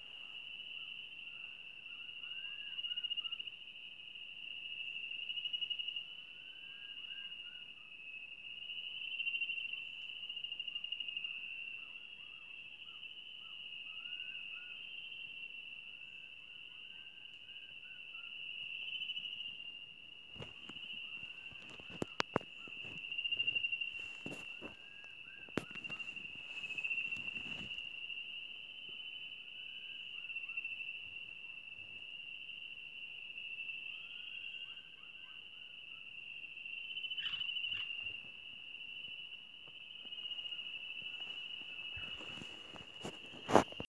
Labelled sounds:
Masked Trogon (Trogon personatus)
- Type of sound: call
- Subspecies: sanctaemartae
- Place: Below RNA El Dorado, Sierra de Santa Marta, Magdalena, Colombia
- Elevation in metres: 1800
- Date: 2017-03-27 07:30